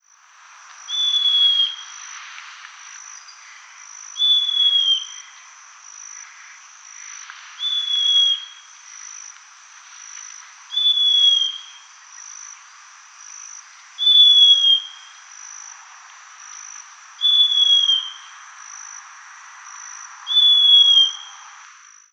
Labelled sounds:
Collared Gnatwren (Microbates collaris)
- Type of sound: call
- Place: Presidente Figueiredo, Cachoeira da Onca RPPN, Amazonas, Brazil
- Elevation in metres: 110
- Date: 2019-03-29 13:40